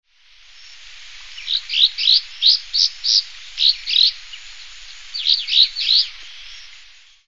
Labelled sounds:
White-winged Swallow (Tachycineta albiventer)
- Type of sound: song
- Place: Transpantaneira-Rio Pixaim, Pantanal, Brazil
- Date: 1990-11-14